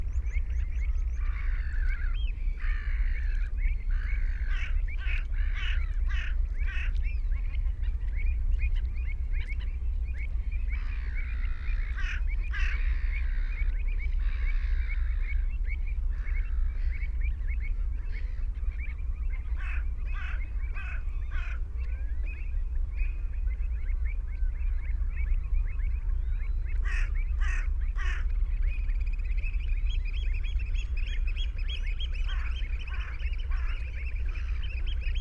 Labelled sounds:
Black-headed Gull (Chroicocephalus ridibundus)
- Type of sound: call, flight call
- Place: Suffolk Coastal District (near Gedgrave), Suffolk, England, United Kingdom
- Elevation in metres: 0
- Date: 2004-04-16 05:51